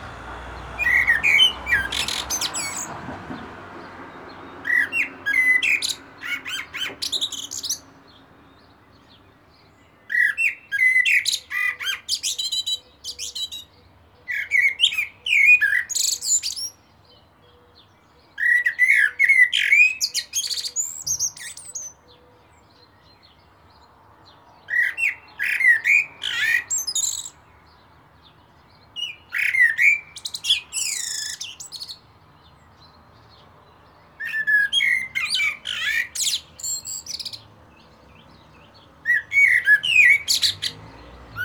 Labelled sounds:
Common Blackbird (Turdus merula)
- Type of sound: song